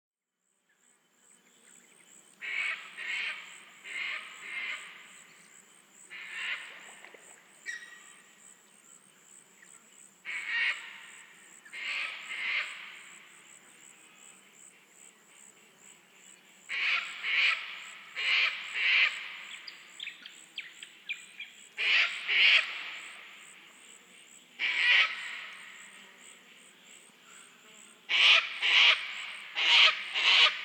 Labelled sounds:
Sulphur-crested Cockatoo (Cacatua galerita)
- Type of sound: call
- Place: Dunn's Swamp, Wollemi National Park, New South Wales, Australia
- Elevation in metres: 650
- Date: 2020-06-30 07:00